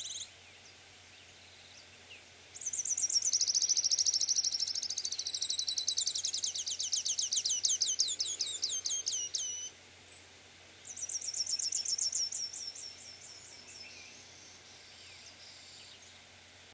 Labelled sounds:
Grassland Yellow Finch (Sicalis luteola)
- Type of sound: song